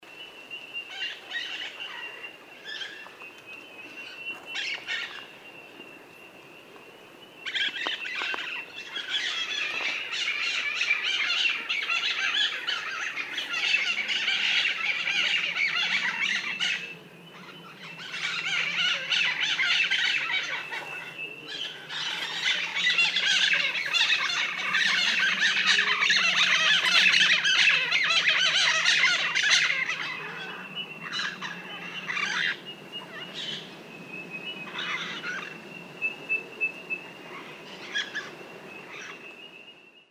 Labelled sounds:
Scarlet-fronted Parakeet (Psittacara wagleri)
- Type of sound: call
- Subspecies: wagleri
- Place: San Lorenzo Ridge, Santa Marta Mts, Magdalena, Colombia
- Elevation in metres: 2590
- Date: 2012-04-15 08:45
- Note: High altitude montane forest. Several birds, perched